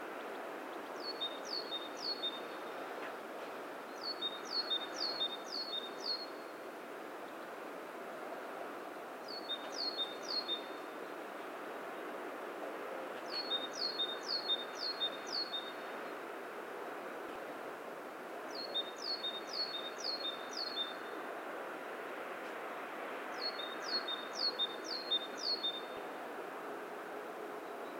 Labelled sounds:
Great Tit (Parus major)
- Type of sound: song
- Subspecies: major
- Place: IJsselstein, IJsselstein, Utrecht, Netherlands
- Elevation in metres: 0
- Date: 2020-04-10 06:45